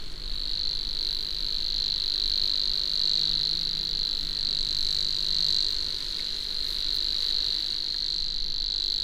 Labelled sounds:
Savi's Warbler (Locustella luscinioides)
- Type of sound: song
- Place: Håbo Municipality, Uppsala län, Sweden
- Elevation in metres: 10
- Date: 2019-07-21 09:00
- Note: No modification to sound. Area is vast reed close to shallow waterlake (known birdsite)